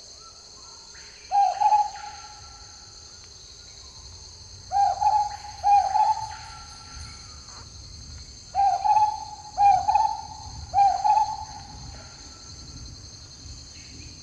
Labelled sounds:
Marbled Wood Quail (Odontophorus gujanensis)
- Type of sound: song